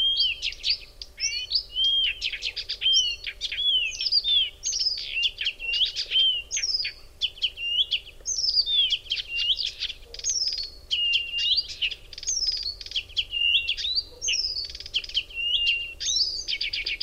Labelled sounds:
Blyth's Reed Warbler (Acrocephalus dumetorum)